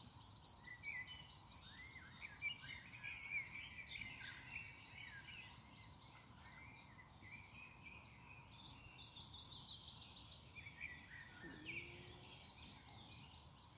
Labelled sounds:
Little Grebe (Tachybaptus ruficollis)
- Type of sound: begging call